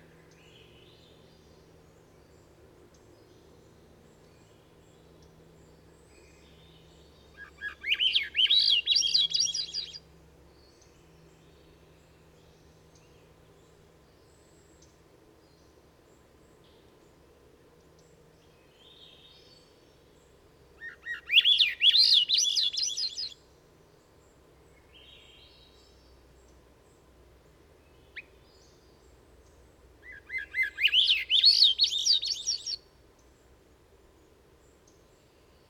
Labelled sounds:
Swainson's Thrush (Catharus ustulatus)
- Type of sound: song